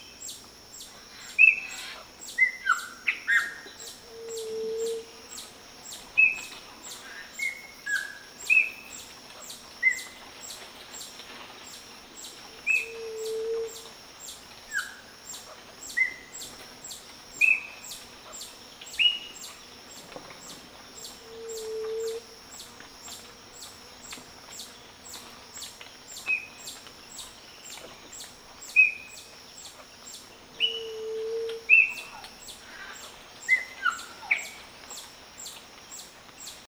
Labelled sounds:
Chopi Blackbird (Gnorimopsar chopi)
- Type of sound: canto